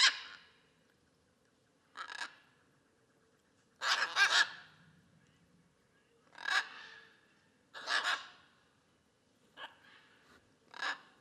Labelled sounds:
Military Macaw (Ara militaris)
- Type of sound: call